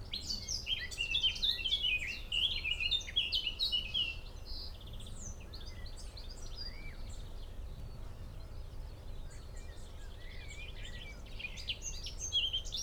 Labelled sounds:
Eurasian Blackcap (Sylvia atricapilla)
- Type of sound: song